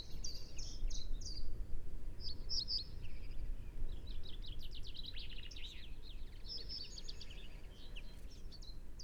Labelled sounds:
Common Reed Bunting (Emberiza schoeniclus)
- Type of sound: song
- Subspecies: schoeniclus
- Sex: male
- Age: adult
- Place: Ryedale District (near Helperthorpe), North Yorkshire, England, United Kingdom
- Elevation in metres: 80
- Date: 2023-03-31 07:24